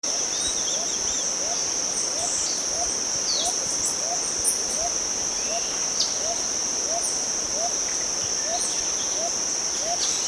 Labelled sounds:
Plain-breasted Ground Dove (Columbina minuta)
- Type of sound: song
- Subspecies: elaeodes
- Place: Torti, San Francisco Nature Reserve, Panama
- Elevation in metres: 200
- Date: 2009-01-18
- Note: This constant 'whoop, whoop, whoop' accompanied us all morning. Several birds were seen here in open woodland and agriculture but not the one I recorded